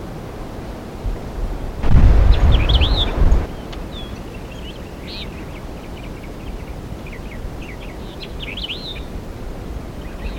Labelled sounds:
White-eyed Vireo (Vireo griseus)
- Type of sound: song